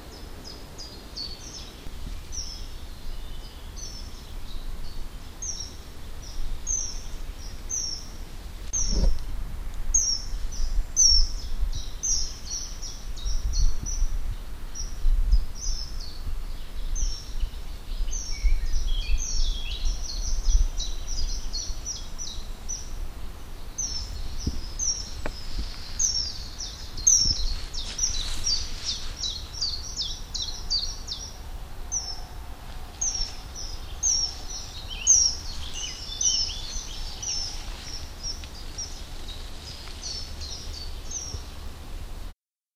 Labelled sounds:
Common Kingfisher (Alcedo atthis)
- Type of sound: flight call